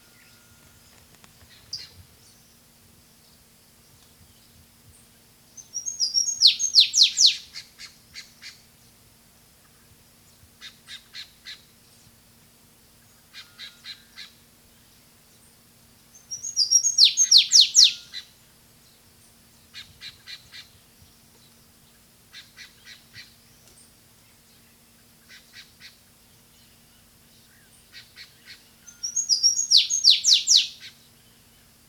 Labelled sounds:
Flavescent Warbler (Myiothlypis flaveola)
- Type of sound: song